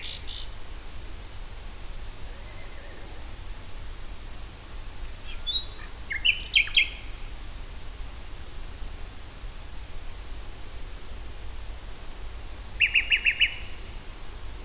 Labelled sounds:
Common Nightingale (Luscinia megarhynchos)
- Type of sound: song